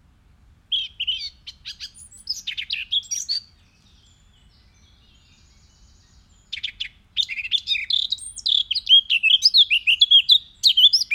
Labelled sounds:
Eurasian Blackcap (Sylvia atricapilla)
- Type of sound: song